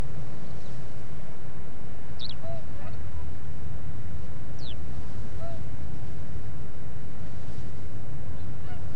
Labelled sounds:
Eurasian Skylark (Alauda arvensis)
- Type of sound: nocturnal flight call
- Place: Carne, Wexford, County Wexford, Ireland
- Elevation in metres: 0
- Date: 2022-11-02 05:30